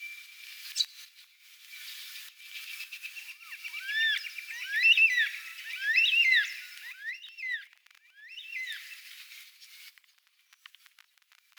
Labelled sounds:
Carnaby's Black Cockatoo (Zanda latirostris)
- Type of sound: call
- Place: Amelup, Shire of Gnowangerup, Western Australia, Australia
- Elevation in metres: 220
- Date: 2018-12-03 07:30
- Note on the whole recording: Natural calls from 5 to 6 individuals in trees about 25 meters distance from backyard of Bluff Knoll Cafe in Stirling Range National Park